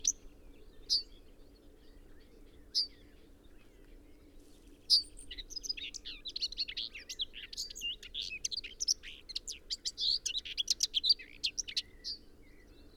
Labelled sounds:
Common Whitethroat (Curruca communis)
- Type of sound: song
- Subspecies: communis
- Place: Great Britain (near Helperthorpe), North Yorkshire, England, United Kingdom
- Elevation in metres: 80
- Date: 2019-05-06 05:35